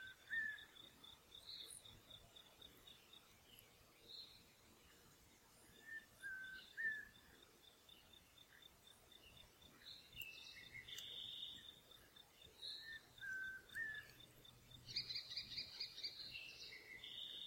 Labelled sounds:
American Kestrel (Falco sparverius)
- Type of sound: flight call